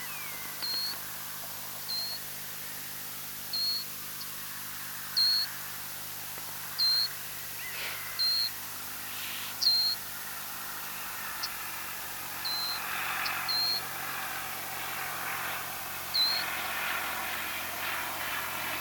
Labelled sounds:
Great Grey Shrike (Lanius excubitor)
- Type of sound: call
- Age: adult
- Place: Kupinec, Općina Klinča Sela, Zagreb County, Croatia
- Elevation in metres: 130
- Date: 2024-02-14 10:00